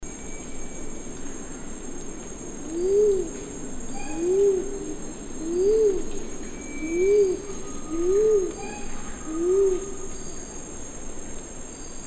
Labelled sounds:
Pink-spotted Fruit Dove (Ptilinopus perlatus)
- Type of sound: song
- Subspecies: zonurus
- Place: Kiunga Km17 on road to Tabubil, Papua New Guinea
- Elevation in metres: 70
- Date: 2015-07-21 15:34